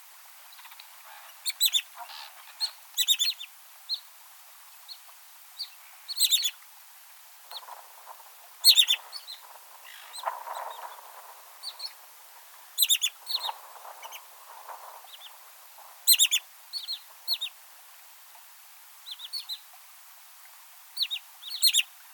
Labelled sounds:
Wood Sandpiper (Tringa glareola)
- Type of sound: call